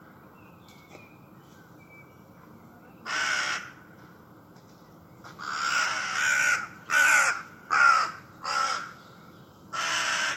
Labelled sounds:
Hooded Crow (Corvus cornix)
- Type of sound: alarm call